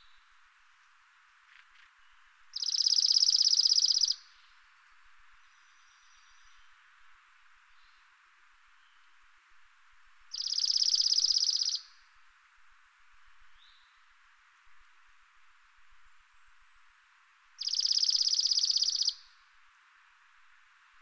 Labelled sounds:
Dark-eyed Junco (Junco hyemalis)
- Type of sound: song